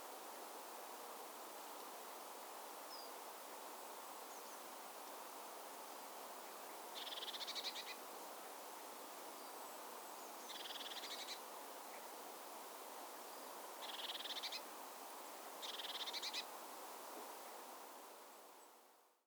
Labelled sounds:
Great Tit (Parus major)